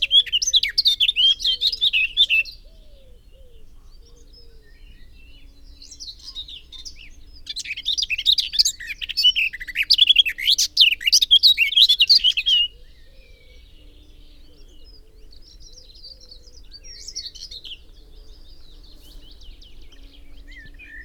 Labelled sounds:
Garden Warbler (Sylvia borin)
- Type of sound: song